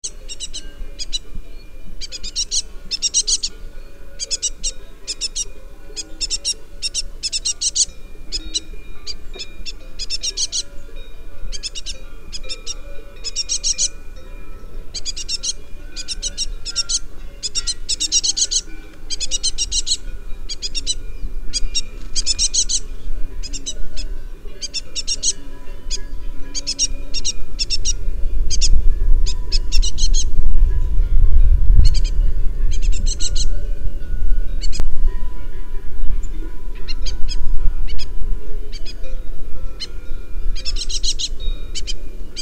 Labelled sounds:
Great Tit (Parus major)
- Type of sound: begging call
- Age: juvenile
- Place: Sila National Park, Cosenza, Calabria, Italy
- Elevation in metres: 1300
- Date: 2014-07-21 11:30
- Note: Begging call of young within the nest box